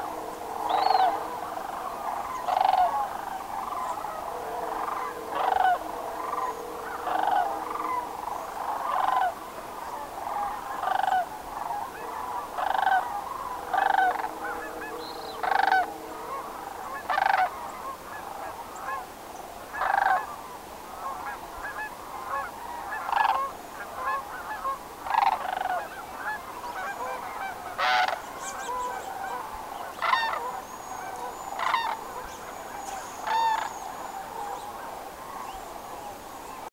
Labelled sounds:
Sandhill Crane (Antigone canadensis)
- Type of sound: call